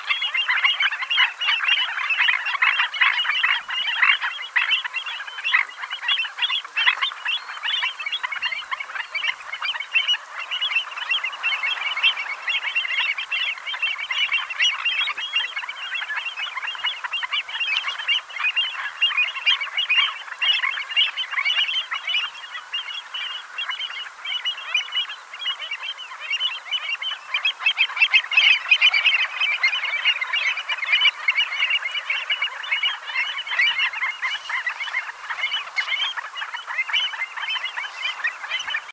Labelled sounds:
American Avocet (Recurvirostra americana)
- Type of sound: flight call